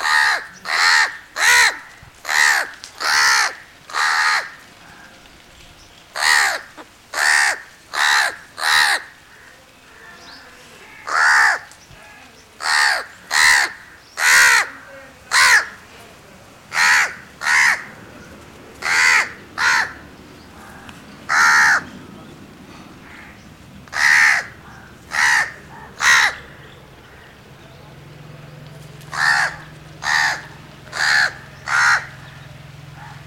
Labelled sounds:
House Crow (Corvus splendens)
- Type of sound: call